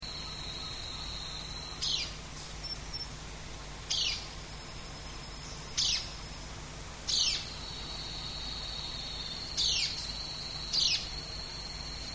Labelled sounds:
Black-capped Foliage-gleaner (Philydor atricapillus)
- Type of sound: call
- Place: Carlos Botelho State Park, Sao Paulo state, Brazil
- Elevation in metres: 70
- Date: 2005-12-08 14:20